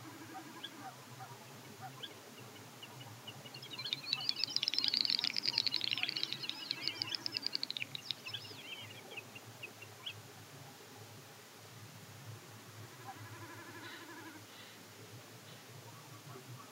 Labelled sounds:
Great Snipe (Gallinago media)
- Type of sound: song